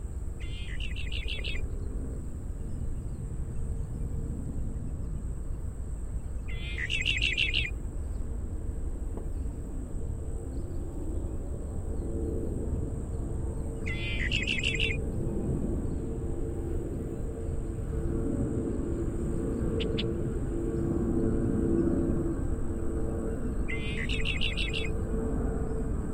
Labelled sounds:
Red-winged Blackbird (Agelaius phoeniceus)
- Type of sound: song, airplane and highway noises
- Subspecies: gubernator
- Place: Nabor Carillo, Estado de México, Mexico
- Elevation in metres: 2200
- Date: 2016-06-10 13:00